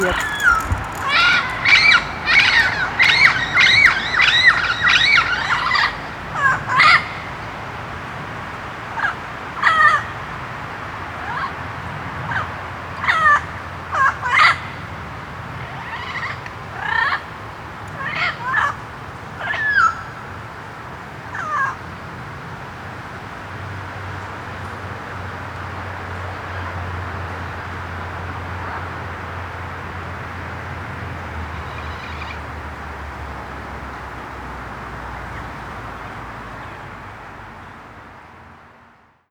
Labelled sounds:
Yellow-headed Amazon (Amazona oratrix)
- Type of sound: call
- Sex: female, male
- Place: Stuttgart, Unterer Schlossgarten, Baden-Württemberg, Germany
- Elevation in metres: 220
- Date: 2018-07-15 07:13
- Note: Penelope & Beppo calling (weak impressing calls) in the presence of Mimi & Rodolfo.. "Swabian" Yellow-headed Amazon (Amazona oratrix) in Stuttgart / Germany